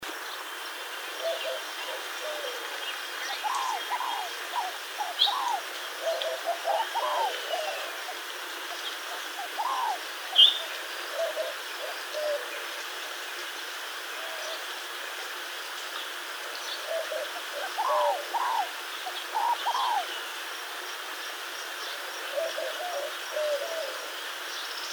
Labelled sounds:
Inca Dove (Columbina inca)
- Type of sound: call, song
- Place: Arizona Sonoran Desert Museum, Pima Co., Arizona, United States
- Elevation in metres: 800
- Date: 1990-07-02